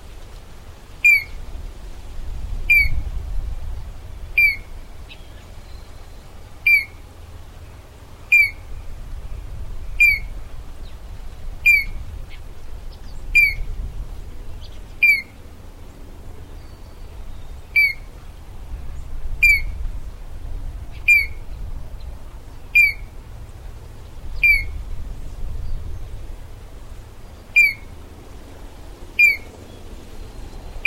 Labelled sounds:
Collared Crescentchest (Melanopareia torquata)
- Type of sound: song